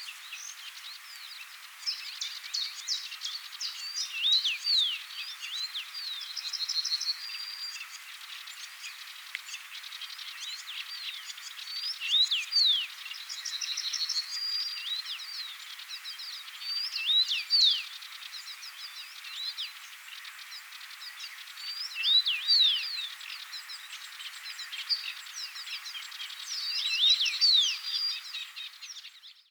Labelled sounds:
Common Rosefinch (Carpodacus erythrinus)
- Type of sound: song